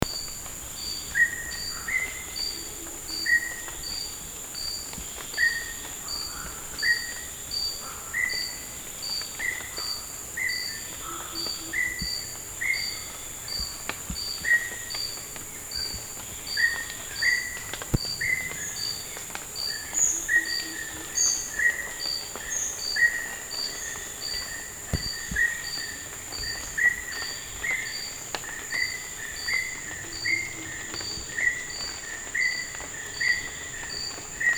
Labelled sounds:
Blue-eared Barbet (Psilopogon duvaucelii)
- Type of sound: call
- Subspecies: duvaucelii
- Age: adult
- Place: Kinabatangan District (near Kinabatangan), Bahagian Sandakan, Sabah, Malaysia
- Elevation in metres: 20
- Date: 2022-05-25 07:00